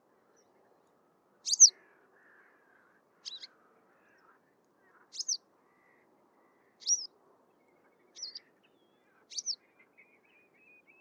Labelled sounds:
Western Yellow Wagtail (Motacilla flava)
- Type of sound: song
- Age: adult
- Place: Daviaud - Lim003, France
- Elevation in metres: 0
- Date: 2023-04-18 16:01